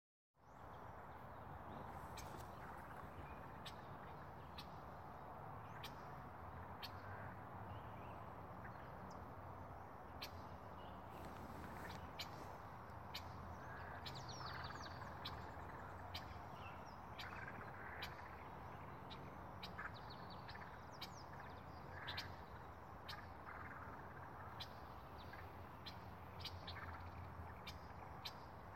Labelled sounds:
Holub's Golden Weaver (Ploceus xanthops)
- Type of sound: call
- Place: Nairobi, Nairobi County, Kenya
- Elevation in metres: 1800
- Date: 2017-04-15 09:30
- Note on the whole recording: A number of birds on a tree